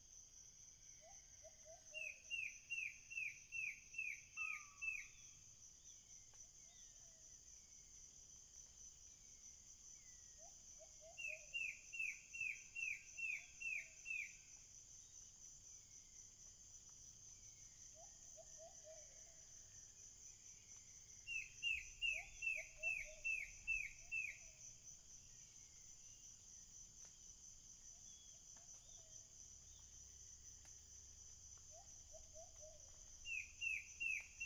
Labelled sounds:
Black-headed Antbird (Percnostola rufifrons)
- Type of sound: song